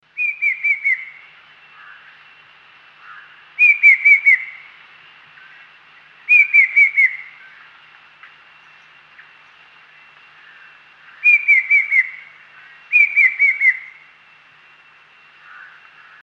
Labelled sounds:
Banded Bay Cuckoo (Cacomantis sonneratii)
- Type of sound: call
- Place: Periyar, India
- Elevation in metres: 800
- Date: 2016-01-17 10:30